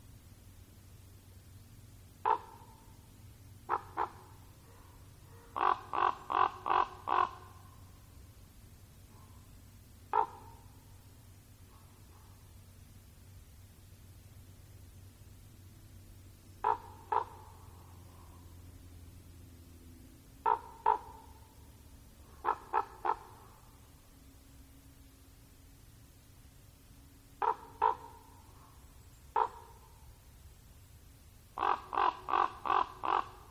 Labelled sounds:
Northern Raven (Corvus corax)
- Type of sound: call